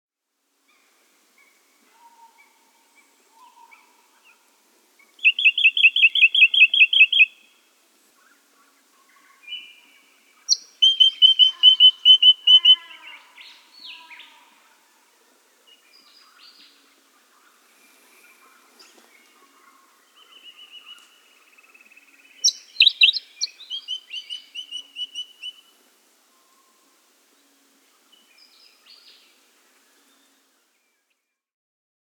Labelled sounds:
Jacky Winter (Microeca fascinans)
- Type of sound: song
- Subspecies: fascinans
- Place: The Pilliga, New South Wales, Australia
- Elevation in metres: 320
- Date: 2020-06-30 08:30